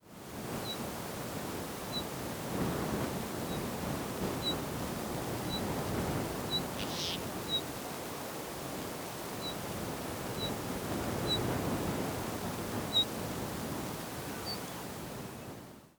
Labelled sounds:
Moussier's Redstart (Phoenicurus moussieri)
- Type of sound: call
- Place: Table de Jugurtha, Qalat-As-Sanan, El Kef, Tunisia
- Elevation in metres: 1200
- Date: 2016-02-22 15:45